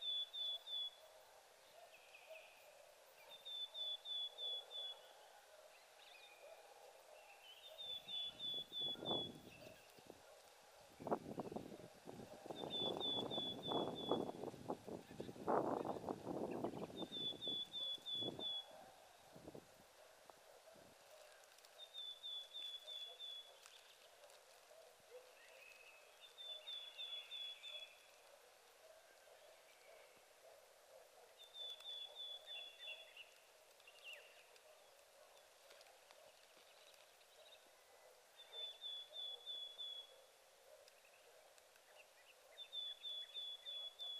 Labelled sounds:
Willow Tit (Poecile montanus)
- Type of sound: song